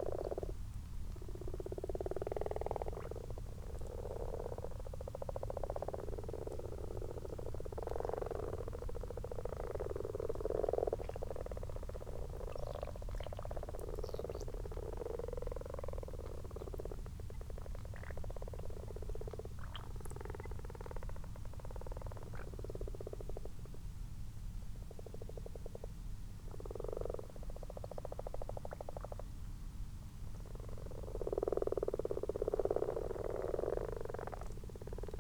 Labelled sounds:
Common Frog (Rana temporaria)
- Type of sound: advertisement call